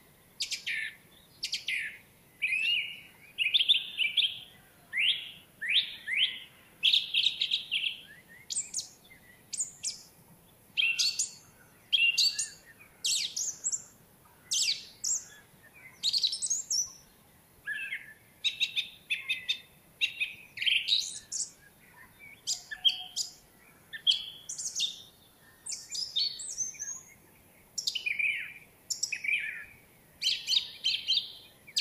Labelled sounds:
Song Thrush (Turdus philomelos)
- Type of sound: song